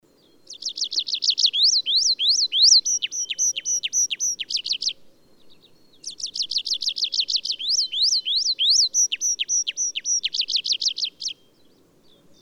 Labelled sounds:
Tree Pipit (Anthus trivialis)
- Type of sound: song
- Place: Chuluut Gol, Mongolia
- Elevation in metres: 2240
- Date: 2013-05-24 05:35
- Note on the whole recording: possible ssp. trivialis